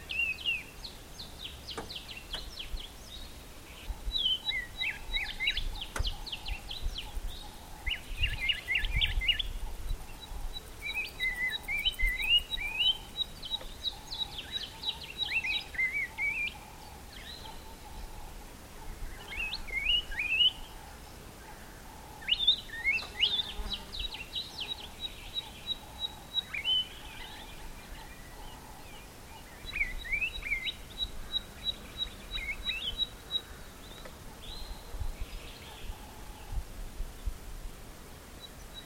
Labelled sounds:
Grey Tit (Melaniparus afer)
- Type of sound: call